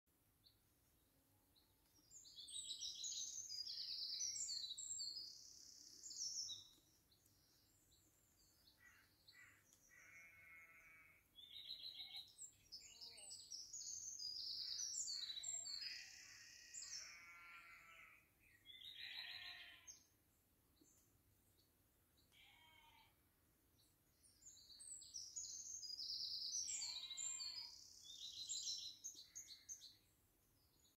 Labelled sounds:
Common Redstart (Phoenicurus phoenicurus)
- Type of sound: song
- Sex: male
- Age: adult
- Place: Loudon Hill, East Ayrshire Council, Scotland, United Kingdom
- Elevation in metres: 260
- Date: 2023-06-22 05:30
- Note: Bird repeatedly singing from line of deciduous trees on north flank of hill